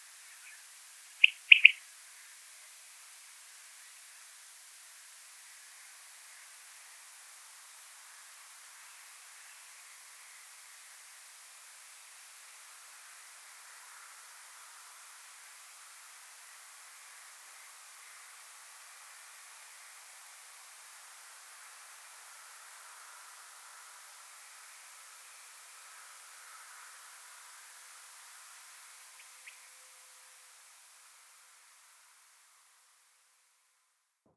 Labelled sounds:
Common Quail (Coturnix coturnix)